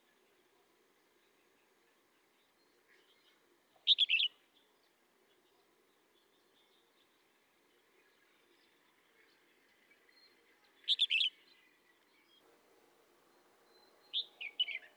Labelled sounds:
Red-whiskered Bulbul (Pycnonotus jocosus)